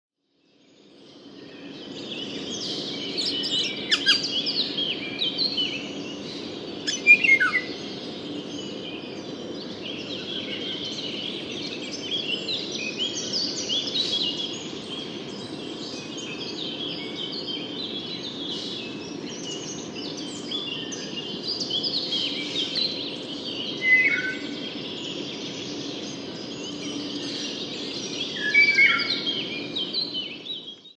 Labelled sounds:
Eurasian Golden Oriole (Oriolus oriolus)
- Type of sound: song
- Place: Rhine at Kirschgartshausen, Germany
- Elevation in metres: 97
- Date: 2011-05-14 08:00